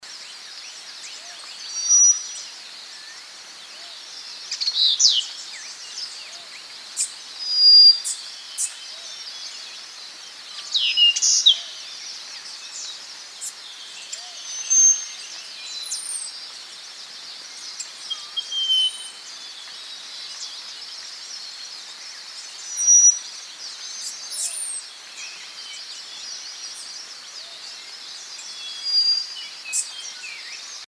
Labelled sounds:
Rufous-headed Tailorbird (Phyllergates heterolaemus)
- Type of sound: song
- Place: New Bataan, Compostela Valley, Davao Region, Philippines
- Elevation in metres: 1100
- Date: 2020-02-14 06:18